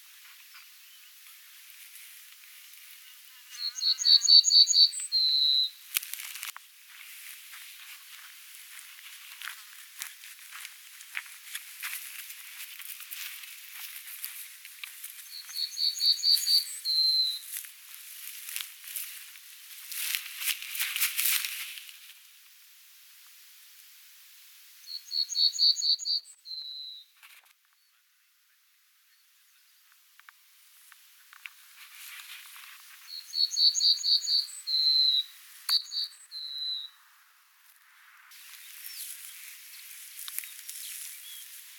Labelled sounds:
Pine Bunting (Emberiza leucocephalos)
- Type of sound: song